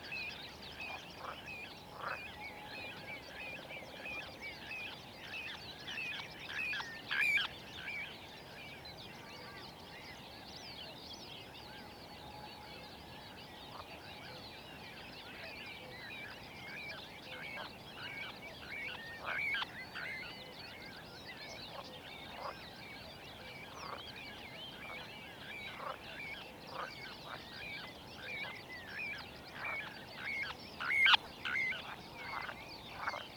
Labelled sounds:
Little Ringed Plover (Charadrius dubius)